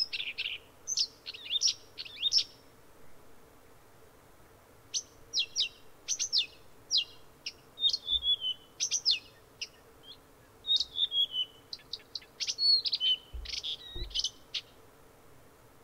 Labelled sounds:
Blyth's Reed Warbler (Acrocephalus dumetorum)